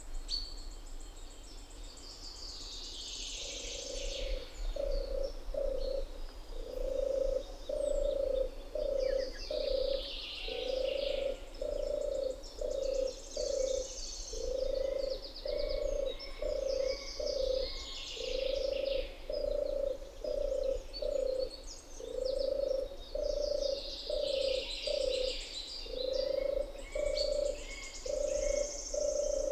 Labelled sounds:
European Turtle Dove (Streptopelia turtur)
- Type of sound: song